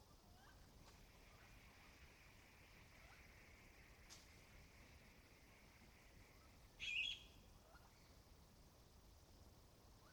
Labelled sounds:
Large Cuckooshrike (Coracina macei)
- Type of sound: call